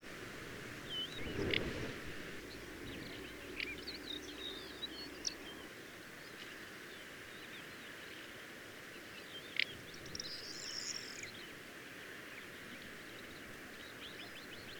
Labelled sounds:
Little Bustard (Tetrax tetrax)
- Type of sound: song
- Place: Trujillo, Cáceres, Extremadura, Spain
- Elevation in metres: 500
- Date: 2013-04-05 19:43
- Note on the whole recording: Very strong wind